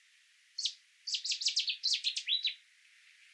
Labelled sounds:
Cetti's Warbler (Cettia cetti)
- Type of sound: song
- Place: Spurn Point, East Riding of Yorkshire, England, United Kingdom
- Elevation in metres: 10
- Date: 2022-04-15 10:00